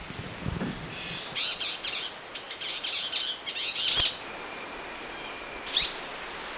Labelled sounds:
Tanimbar Monarch (Carterornis castus)
- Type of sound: call
- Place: Yamdena, West Maluku Tenggara, Maluku, Indonesia
- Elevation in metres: 90
- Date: 2014-10-19 15:30